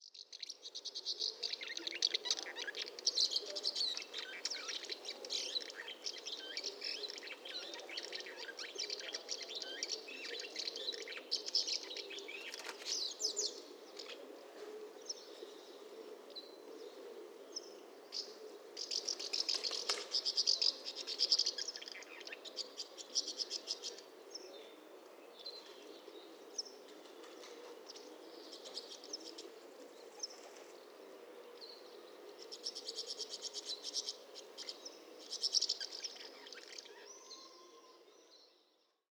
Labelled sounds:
Common House Martin (Delichon urbicum)
- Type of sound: song
- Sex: male
- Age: adult
- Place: Arrondissement d'Auch (near Lombez), Gers, Occitanie, France
- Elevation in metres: 170
- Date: 2023-05-02 13:14